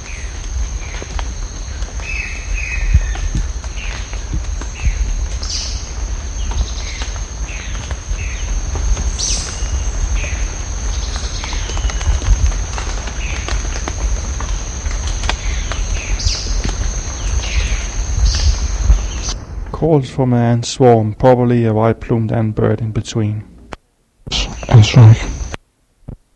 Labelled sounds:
Brownish Twistwing (Cnipodectes subbrunneus)